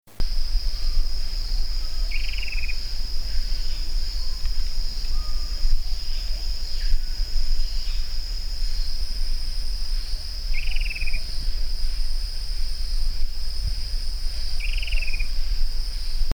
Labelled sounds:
Pygmy Antwren (Myrmotherula brachyura)
- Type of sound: call
- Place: Cocha Camungo, Blanquillo, Madre de Dios, Peru
- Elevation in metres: 250
- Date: 2003-09-17 11:00